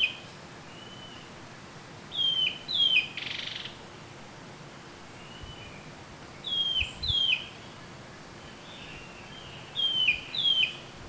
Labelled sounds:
Eastern Woodhaunter (Automolus subulatus)
- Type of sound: song